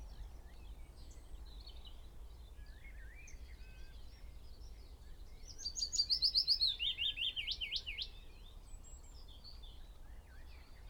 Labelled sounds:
Willow Warbler (Phylloscopus trochilus)
- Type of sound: song